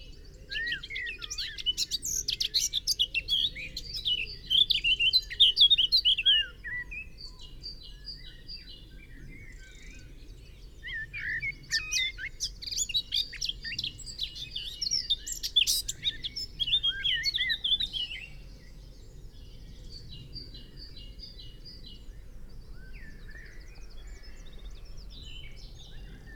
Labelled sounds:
Eurasian Blackcap (Sylvia atricapilla)
- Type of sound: song